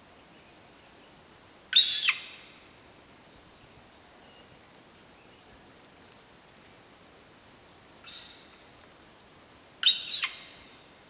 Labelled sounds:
Black Woodpecker (Dryocopus martius)